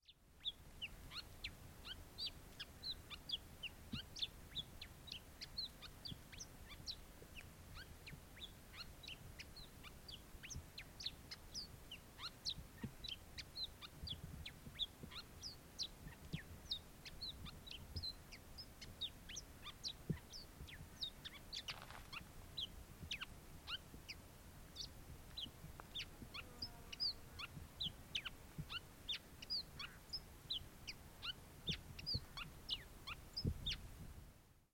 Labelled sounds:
Saxaul Sparrow (Passer ammodendri)
- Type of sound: song
- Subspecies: nigricans
- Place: Topar Village, Almaty Province, Kazakhstan
- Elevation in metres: 360
- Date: 2017-07-01 15:00